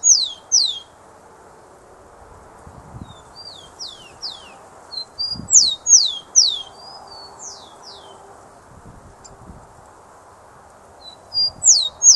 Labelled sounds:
Rufous-collared Sparrow (Zonotrichia capensis)
- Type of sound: song